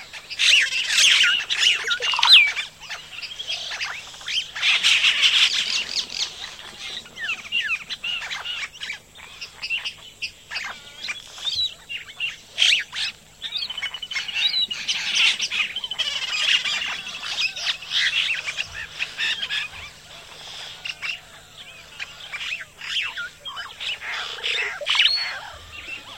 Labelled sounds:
Yellow-rumped Cacique (Cacicus cela)
- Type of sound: vocalizations at the colony